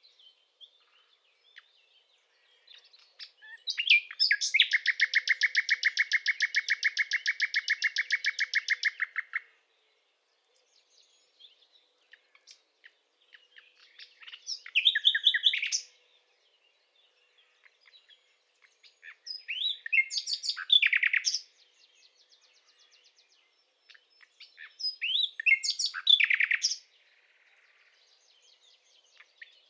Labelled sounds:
Common Nightingale (Luscinia megarhynchos)
- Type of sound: song